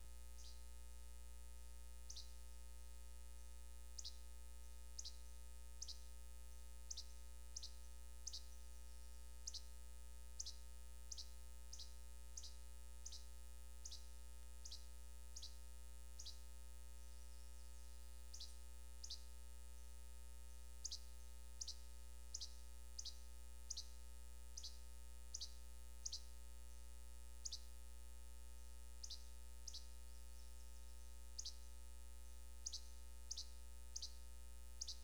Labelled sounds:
Least Flycatcher (Empidonax minimus)
- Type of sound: song
- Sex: male
- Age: adult
- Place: Swan Lake Provincial Park, Canada
- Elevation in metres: 750
- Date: 1986-07-11 08:00
- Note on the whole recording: As recorded. Mic in parabola